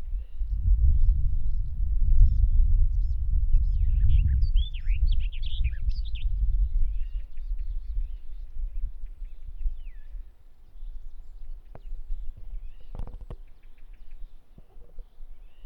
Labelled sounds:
Barred Warbler (Curruca nisoria)
- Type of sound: song